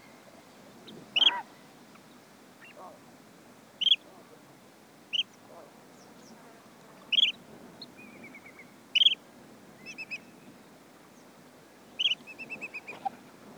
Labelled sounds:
Lesser Sand Plover (Charadrius mongolus)